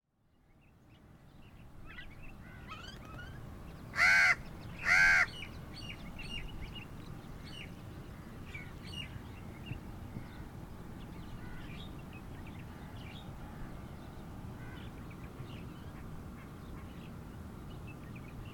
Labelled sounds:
House Crow (Corvus splendens)
- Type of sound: call
- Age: adult
- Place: Wamm Farms, Dibba Al Fujairah, Fujairah, United Arab Emirates
- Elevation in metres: 20
- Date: 2021-03-31 08:30
- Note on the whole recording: Natural calls from bird in tree on edge of field; others more distant. Also Common Myna, House Sparrow, White-eared Bulbul